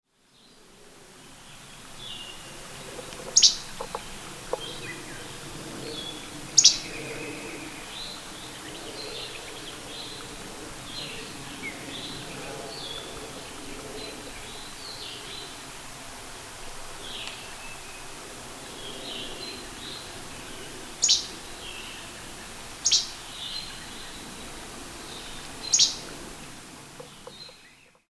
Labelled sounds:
Least Flycatcher (Empidonax minimus)
- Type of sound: chamado
- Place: Pisgah NF - Max Patch Mountain, United States
- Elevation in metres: 1400
- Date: 2019-04-23 12:30